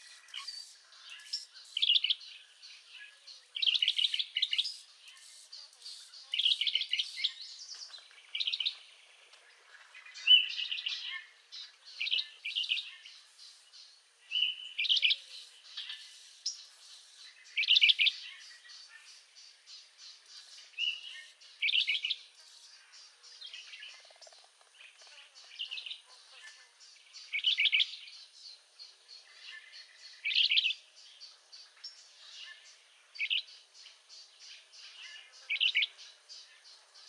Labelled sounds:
Crissal Thrasher (Toxostoma crissale)
- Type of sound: call